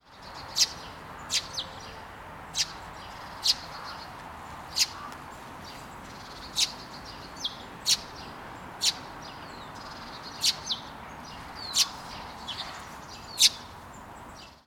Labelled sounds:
Eurasian Tree Sparrow (Passer montanus)
- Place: Tähe Erakliinik (near Tartu), Tartu City, Tartu maakond, Estonia
- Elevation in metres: 50
- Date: 2020-03-19 09:30